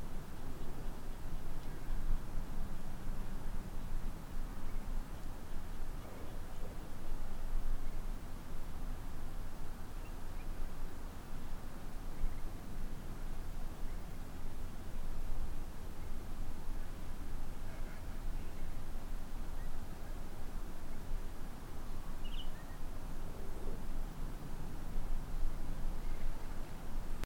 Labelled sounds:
Pine Grosbeak (Pinicola enucleator)
- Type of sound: call